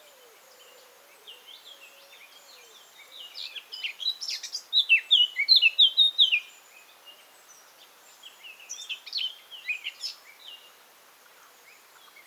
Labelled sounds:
Eurasian Blackcap (Sylvia atricapilla)
- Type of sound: song